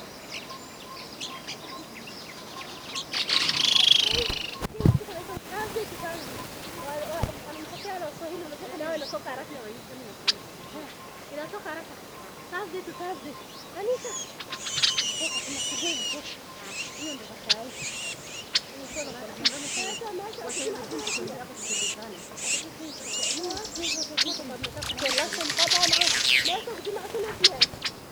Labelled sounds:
Spectacled Weaver (Ploceus ocularis)
- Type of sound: call, song
- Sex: female, male
- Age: adult
- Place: Highridge (near Nairobi), Westlands, Nairobi County, Kenya
- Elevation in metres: 1700
- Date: 2023-06-08 07:00